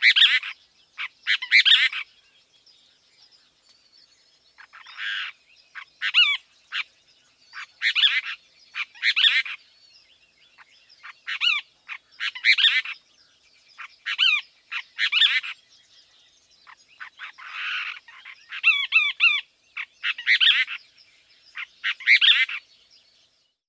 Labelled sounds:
Cassin's Kingbird (Tyrannus vociferans)
- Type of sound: dawn song